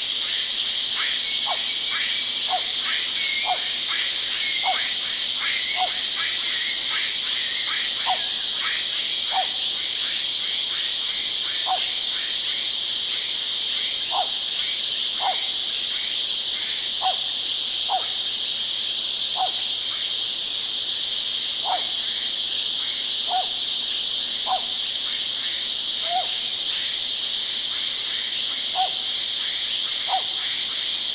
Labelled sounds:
Luzon Hawk-Owl (Ninox philippensis)
- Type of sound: song